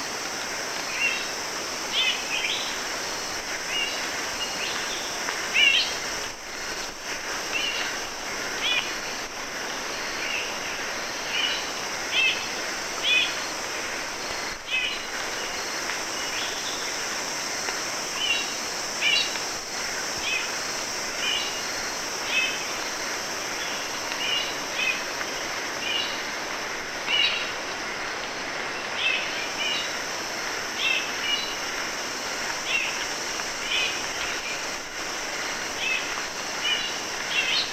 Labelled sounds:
Grey-eyed Bulbul (Iole propinqua)
- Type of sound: song